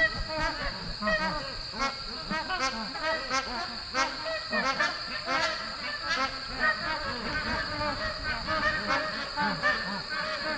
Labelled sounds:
Magpie Goose (Anseranas semipalmata)
- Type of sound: call